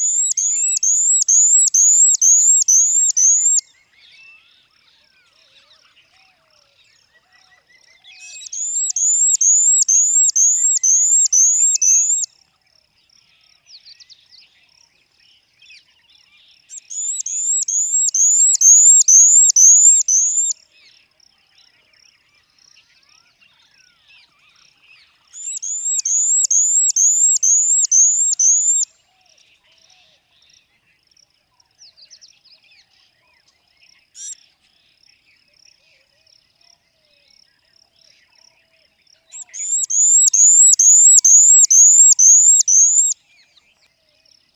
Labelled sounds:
Jerdon's Bush Lark (Mirafra affinis)
- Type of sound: song